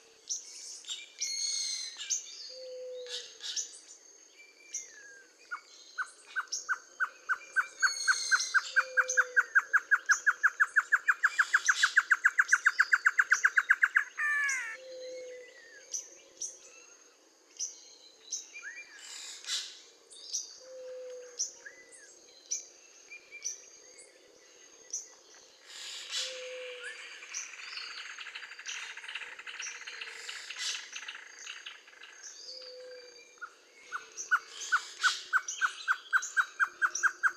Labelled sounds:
Great Antshrike (Taraba major)
- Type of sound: song